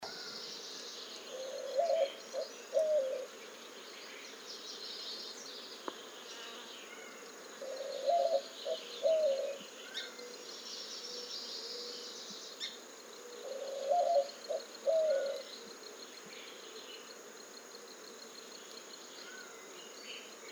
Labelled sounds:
White-winged Dove (Zenaida asiatica)
- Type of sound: song
- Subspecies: mearnsi
- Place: San Bernardino National Wildlife Refuge, Cochise County, Arizona, United States
- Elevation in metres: 1100
- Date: 2015-04-30 08:46
- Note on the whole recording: singing from the canopy of tall cottonwoods